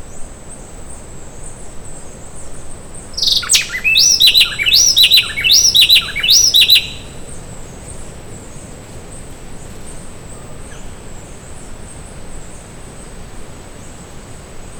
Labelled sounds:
Bay Wren (Cantorchilus nigricapillus)